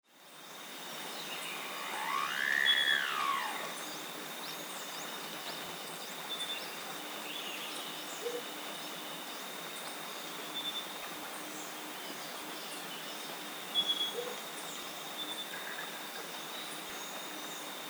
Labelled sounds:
Wattled Guan (Aburria aburri)
- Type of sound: song
- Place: RNA Arrierito Antioqueño, Anorí, Antioquia, Colombia
- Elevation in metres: 1300
- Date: 2017-01-22 05:50